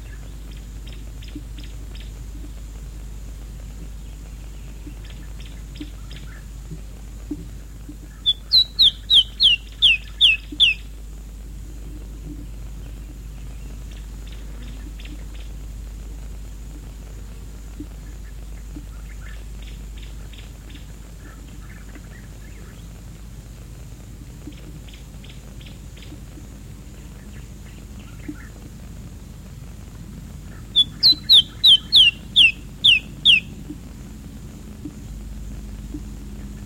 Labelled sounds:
Splendid Sunbird (Cinnyris coccinigastrus)
- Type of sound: song